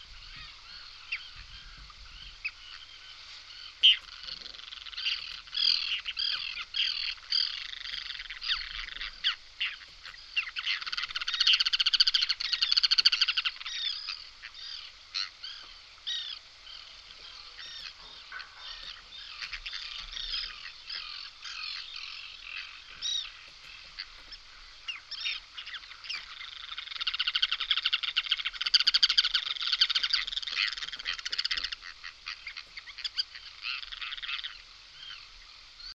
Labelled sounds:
Ruddy Turnstone (Arenaria interpres)
- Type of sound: call